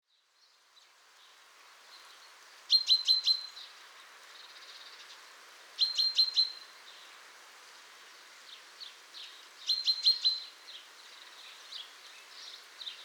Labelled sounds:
Great Tit (Parus major)
- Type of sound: call, song
- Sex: male
- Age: adult
- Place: Arrondissement Turnhout (near Geel), Antwerpen, Vlaams Gewest, Belgium
- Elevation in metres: 20
- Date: 2022-03-18 16:00